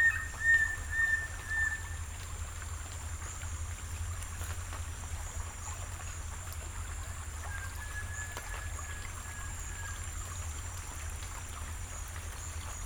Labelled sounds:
Streak-chested Antpitta (Hylopezus perspicillatus)
- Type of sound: song